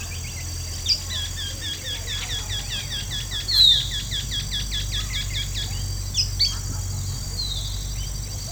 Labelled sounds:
Sooty-fronted Spinetail (Synallaxis frontalis)
- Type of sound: begging call, dawn song, song
- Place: Carlos Pellegrini, Corrientes, Argentina
- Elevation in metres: 70
- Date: 2017-03-30 18:00